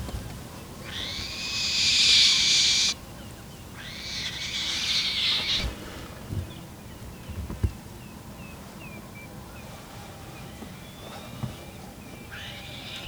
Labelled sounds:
Black-winged Kite (Elanus caeruleus)
- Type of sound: alarm call, call, flight call
- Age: adult
- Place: Aoungété, Kanem, Kanem, Chad
- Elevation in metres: 300
- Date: 2024-01-13 17:00